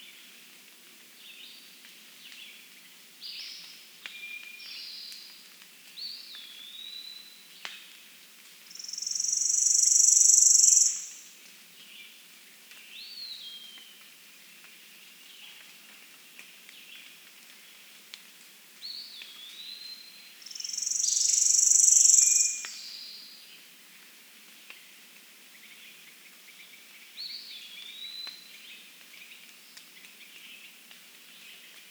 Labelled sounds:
Worm-eating Warbler (Helmitheros vermivorum)
- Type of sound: song